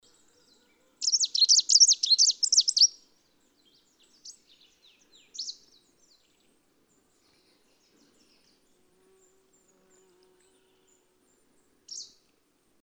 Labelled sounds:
Greenish Warbler (Phylloscopus trochiloides)
- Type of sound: call, song
- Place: Terkhiin Tsagaan Nuur, Mongolia
- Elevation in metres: 2100
- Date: 2013-06-05 06:26
- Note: interrupted song